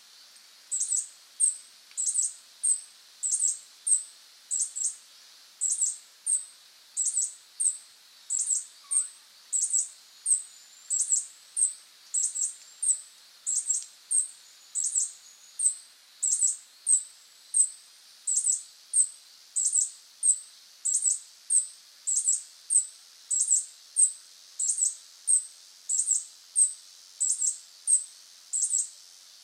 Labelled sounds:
Great-billed Hermit (Phaethornis malaris)
- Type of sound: song